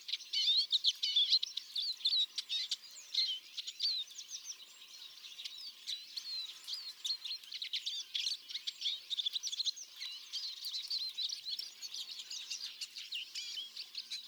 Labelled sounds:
Eurasian Siskin (Spinus spinus)
- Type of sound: song